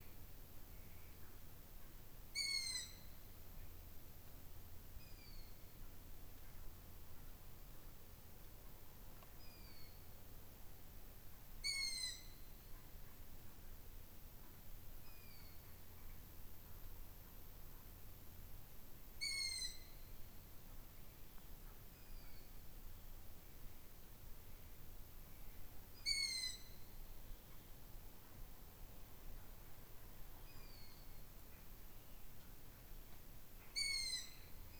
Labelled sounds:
Long-eared Owl (Asio otus)
- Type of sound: begging call, nocturnal flight call, hatchling or nestling
- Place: Quinta da Vinagreira, Angra do Heroísmo, Açores, Portugal
- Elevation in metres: 130
- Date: 2023-07-11 01:53